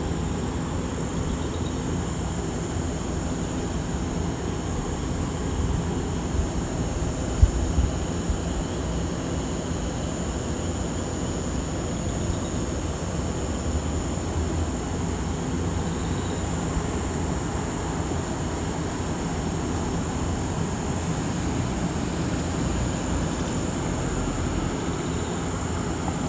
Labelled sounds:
Puerto Rican Red-eyed Frog (Eleutherodactylus antillensis)